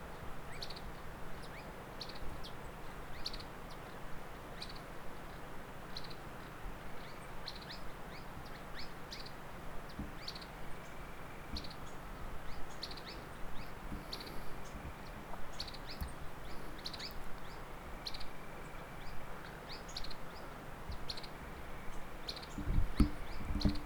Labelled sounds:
White-throated Tyrannulet (Mecocerculus leucophrys)